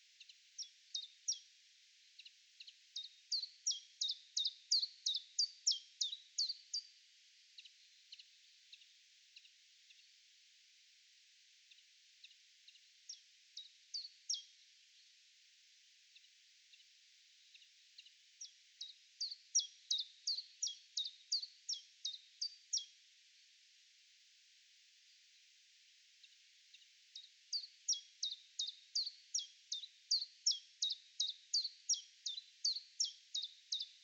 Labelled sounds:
Common Chiffchaff (Phylloscopus collybita)
- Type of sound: song